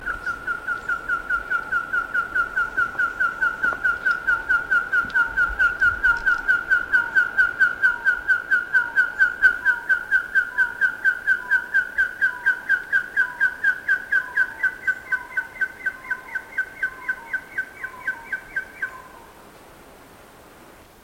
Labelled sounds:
Chestnut-bellied Partridge (Arborophila javanica)
- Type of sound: song
- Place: Java; probably Cibodas, Indonesia
- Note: Previously published on AVoCet as AV4151. Certainty: not specifically indicated; recordist normally sees birds recorded and indicates if any question. GPS: From Google Earth, for Cibodas. duet probably Nov 1998